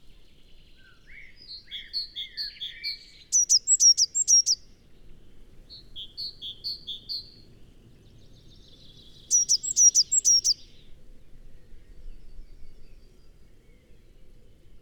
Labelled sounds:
Eurasian Blue Tit (Cyanistes caeruleus)
- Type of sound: song